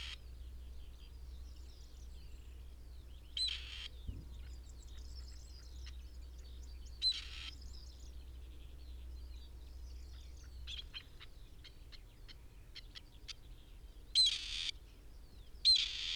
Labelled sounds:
Grey Partridge (Perdix perdix)